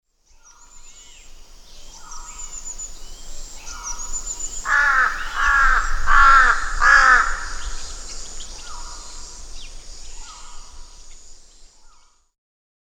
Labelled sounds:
Eastern Jungle Crow (Corvus levaillantii)
- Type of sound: call
- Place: Mang Den, Vietnam
- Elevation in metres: 1250